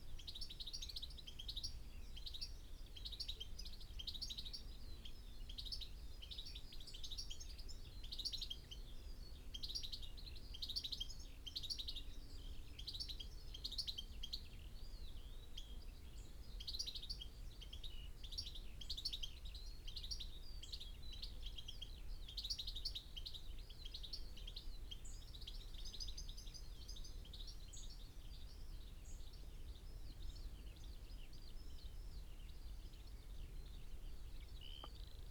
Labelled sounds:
European Goldfinch (Carduelis carduelis)
- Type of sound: call, flight call
- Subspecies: carduelis
- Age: adult
- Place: Ryedale District (near Helperthorpe), North Yorkshire, England, United Kingdom
- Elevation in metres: 120
- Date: 2021-07-09 08:02